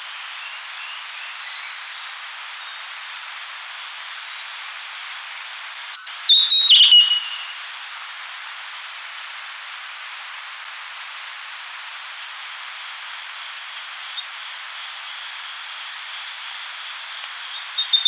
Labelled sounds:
Grey-bellied Tesia (Tesia cyaniventer)
- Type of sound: song